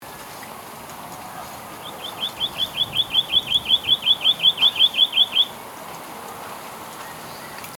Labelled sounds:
Scrub Greenlet (Hylophilus flavipes)
- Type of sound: song
- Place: Riohacha, La Guajira, Colombia
- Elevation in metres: 0
- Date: 2023-08-17 09:30